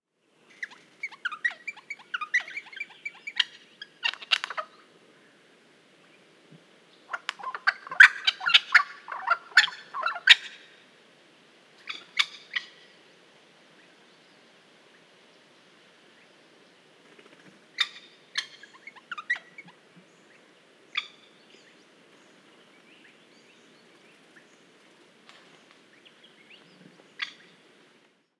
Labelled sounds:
Western Wattlebird (Anthochaera lunulata)
- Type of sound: song
- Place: Tomingley Rd, Dryandra Woodland, Western Australia, Australia
- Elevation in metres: 340
- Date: 2017-07-25 08:30